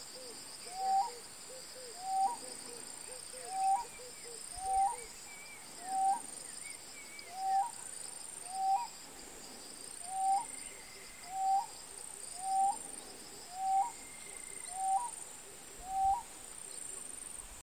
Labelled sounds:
Red-chested Flufftail (Sarothrura rufa)
- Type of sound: call